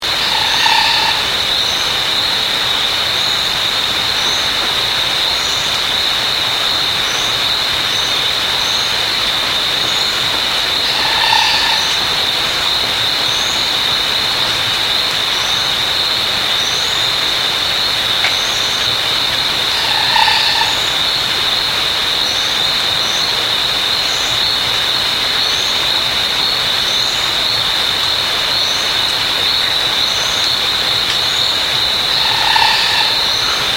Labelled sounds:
African Broadbill (Smithornis capensis)
- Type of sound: Song
- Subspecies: suahelicus
- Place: Nyumbanitu, Udzungwa Mts, Iringa Region, Tanzania
- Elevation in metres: 1660
- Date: 2002-12-13 05:32
- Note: Male in song display in foreground and a answering male a bit far away - the interval here is normal but a bit more spaced than a previous file uploaded - possible due to the 'respond' from a second male (pure speculation though). Background species a mammal is heard - a tree hyrax, also amphibians